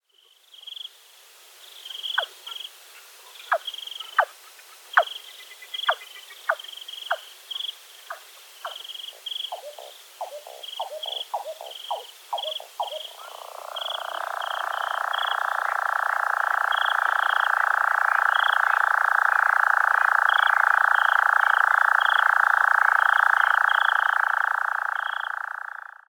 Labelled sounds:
Rufous-cheeked Nightjar (Caprimulgus rufigena)
- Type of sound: song
- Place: Ditsobotla Local Municipality, Ngaka Modiri Molema, North West, South Africa
- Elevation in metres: 1500
- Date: 2020-11-20 04:30